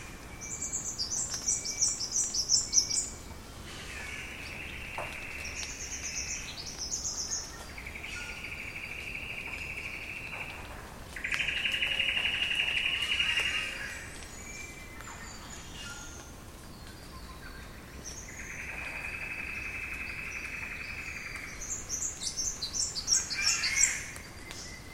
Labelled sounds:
Large-billed Scrubwren (Sericornis magnirostra)
- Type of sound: song
- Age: adult
- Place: Lake Eacham, Tablelands Regional, Queensland, Australia
- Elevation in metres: 750
- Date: 2020-02-28 06:00
- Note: No modification. Inside forest at Chambers Wildlife Refuge. Playback used